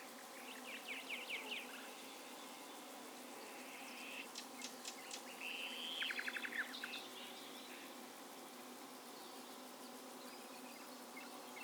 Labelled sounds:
Common Nightingale (Luscinia megarhynchos)
- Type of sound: song